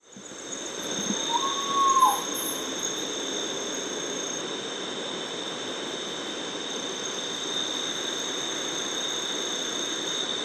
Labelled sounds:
Spot-bellied Eagle-Owl (Bubo nipalensis)
- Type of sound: call
- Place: Alampetty, Chinnar WLS Idukki, Kerala, India
- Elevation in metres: 650
- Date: 2022-07-23 23:30